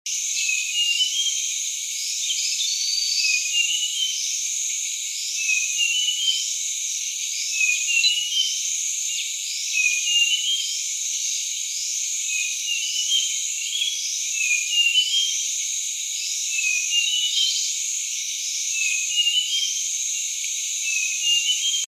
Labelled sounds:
Large Niltava (Niltava grandis)
- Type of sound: song
- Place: Tambon Tha Sala, Amphoe Phu Ruea, Chang Wat Loei, Thailand
- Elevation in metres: 1500
- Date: 2017-01-12 15:00